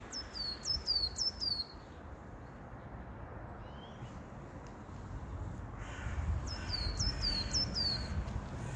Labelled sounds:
Coal Tit (Periparus ater)
- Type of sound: song
- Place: Spezzano della Sila (near Camigliatello Silano), Provincia di Cosenza, Calabria, Italy
- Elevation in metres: 1300
- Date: 2022-03-12 15:46